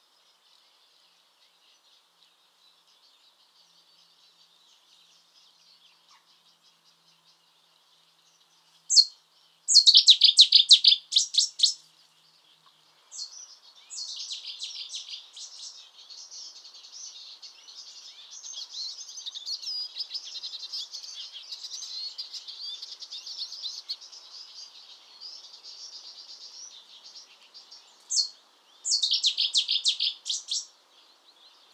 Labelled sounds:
Western Olivaceous Warbler (Iduna opaca)
- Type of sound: song